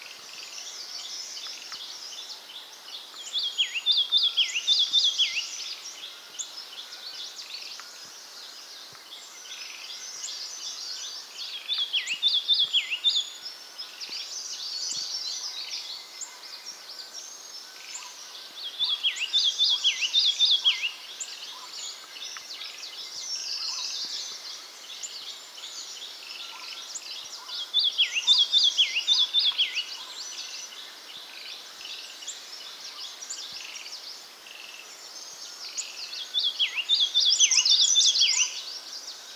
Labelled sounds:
Yellow-cheeked Tit (Machlolophus spilonotus)
- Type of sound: song
- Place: Doi Inthanon National Park, Summit, Thailand
- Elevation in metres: 2500
- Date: 2014-03-04 07:00